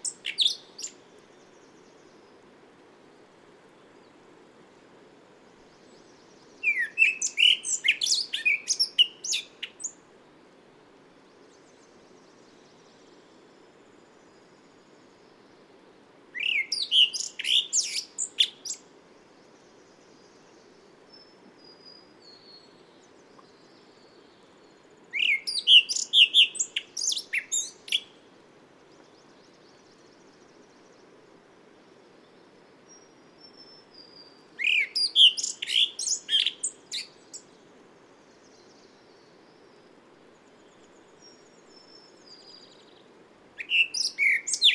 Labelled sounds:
Himalayan Thrush (Zoothera salimalii)
- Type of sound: song